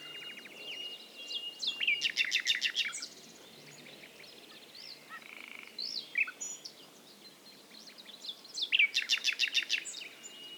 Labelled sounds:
Common Nightingale (Luscinia megarhynchos)
- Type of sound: song